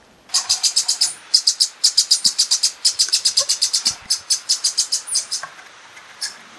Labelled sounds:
Saw-billed Hermit (Ramphodon naevius)
- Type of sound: song
- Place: Antonina, Parana Pousada Vila Flor Sede Orninthos, Brazil
- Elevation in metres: 120
- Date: 2019-04-13 15:18